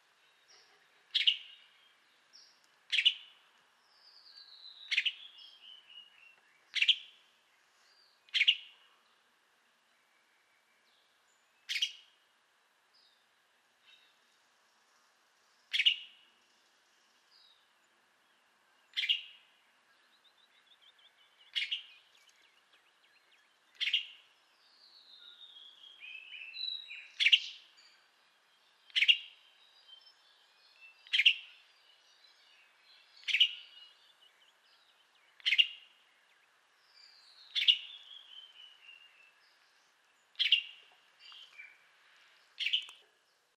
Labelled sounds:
Flame-colored Tanager (Piranga bidentata)
- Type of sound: call